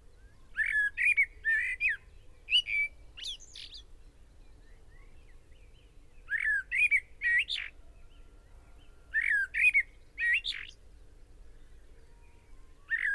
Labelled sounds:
Common Blackbird (Turdus merula)
- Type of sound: song